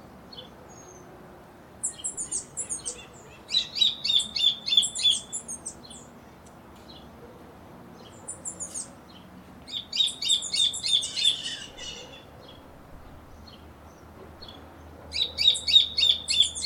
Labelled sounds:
Orange-eyed Thornbird (Phacellodomus erythrophthalmus)
- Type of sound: song